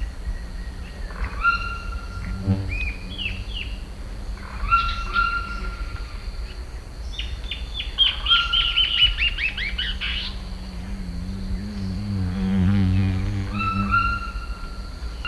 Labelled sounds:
Peruvian Warbling Antbird (Hypocnemis peruviana)